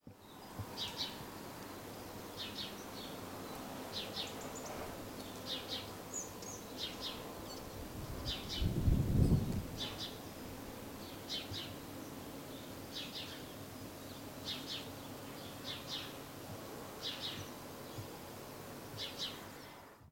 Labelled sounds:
House Sparrow (Passer domesticus)
- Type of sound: call
- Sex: male
- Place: Alvega e Concavada (near Concavada), Abrantes, Santarém, Portugal
- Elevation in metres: 100
- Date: 2021-01-26 13:30